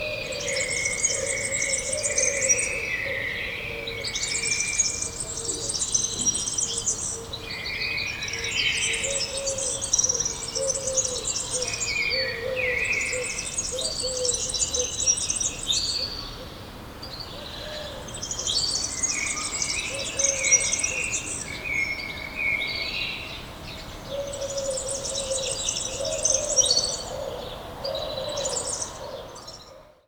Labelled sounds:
European Serin (Serinus serinus)
- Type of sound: song